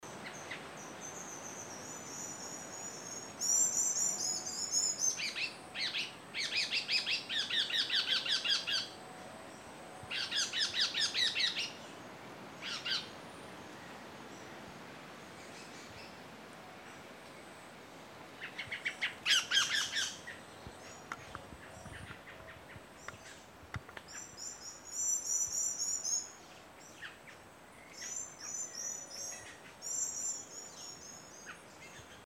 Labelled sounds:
Carmiol's Tanager (Chlorothraupis carmioli)
- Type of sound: call
- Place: Altos del Torreón, Altos de Cerro Azul, Panama
- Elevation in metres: 800
- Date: 2013-05-16 17:00
- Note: Flock coming in to roosting area. All the different calls are made by the same species